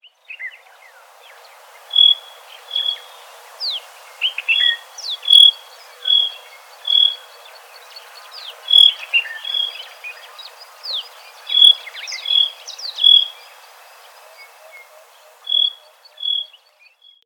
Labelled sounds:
Barred Wren-Warbler (Calamonastes fasciolatus)
- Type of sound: song
- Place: City of Matlosana (near Dominion Reefs), Southern DC, North West, South Africa
- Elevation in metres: 1500
- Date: 2021-02-27 08:00